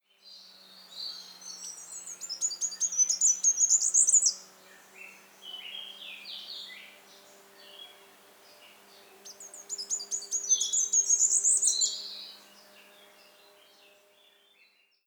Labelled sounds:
Goldcrest (Regulus regulus)
- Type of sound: song
- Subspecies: azoricus
- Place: Azores, Portugal
- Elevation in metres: 550
- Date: 2015-07-04 14:30
- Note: Same bird as XC257164. High-pass filter (1000Hz, 6dB)